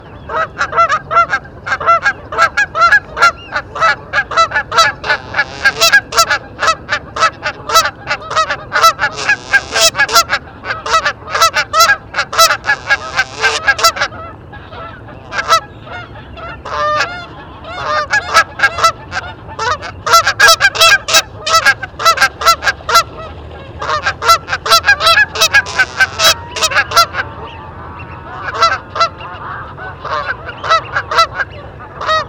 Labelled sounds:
Canada Goose (Branta canadensis)
- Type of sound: call
- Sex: female, male
- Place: Natuurgebied Willeskop. (near Oudewater), Oudewater, Utrecht, Netherlands
- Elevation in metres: 0
- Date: 2022-02-26 10:15
- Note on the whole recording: Both male and female were calling, probably at other geese. Note the snoring sound of the male, first at 5s, which he directed towards the female by stretching his neck. After 56s the male flew towards the probable other geese (which were not visible for me) and the female stayed alone and kept calling